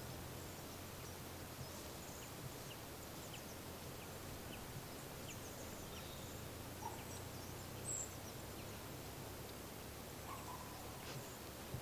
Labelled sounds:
Short-toed Treecreeper (Certhia brachydactyla)